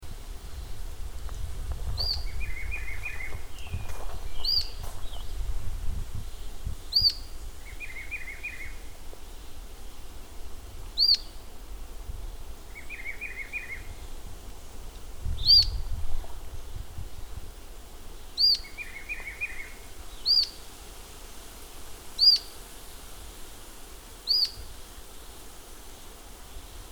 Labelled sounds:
Rough-legged Tyrannulet (Phyllomyias burmeisteri)
- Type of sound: song
- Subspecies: burmeisteri
- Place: Forestal Belga (Cruce Caballero), San Pedro, Misiones, Argentina
- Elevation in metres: 420
- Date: 2019-10-11 10:00
- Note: BLL515-65 "AVES ARGENTINAS/AOP Inventario Fauna"